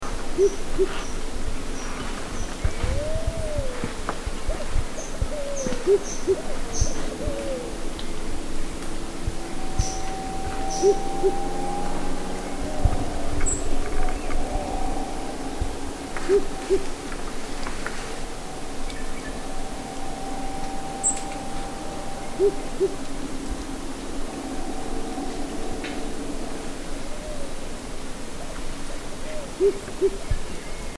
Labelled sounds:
Lesson's Motmot (Momotus lessonii)
- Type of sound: song
- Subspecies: lessonii
- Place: Cañon del Sumidero, Chiapas, Mexico
- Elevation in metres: 1200
- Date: 2015-03-21 08:51